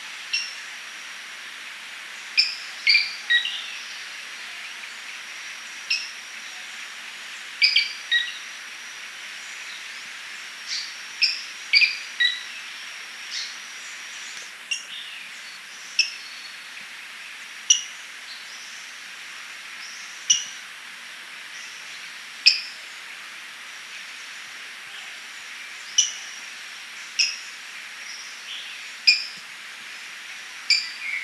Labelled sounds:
White-bellied Tody-Tyrant (Hemitriccus griseipectus)